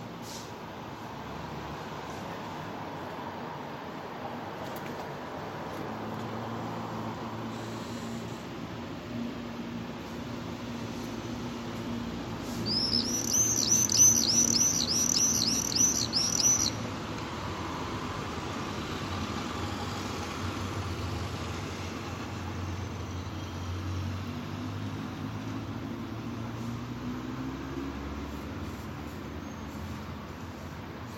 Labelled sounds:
Common Swift (Apus apus)
- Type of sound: duet